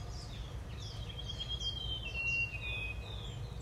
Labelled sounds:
Black-headed Sibia (Heterophasia desgodinsi)
- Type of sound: song
- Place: Dali Ancient City, Dali, Yunnan, China
- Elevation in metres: 2000
- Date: 2021-10-27 17:28